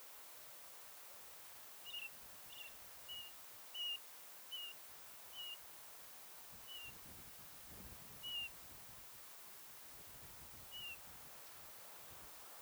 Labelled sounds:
European Golden Plover (Pluvialis apricaria)
- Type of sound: call
- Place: Arrondissement de Montbard (near Châtillon-sur-Seine), Côte-d'Or, Bourgogne-Franche-Comté, France
- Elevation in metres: 260
- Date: 2024-02-04 14:30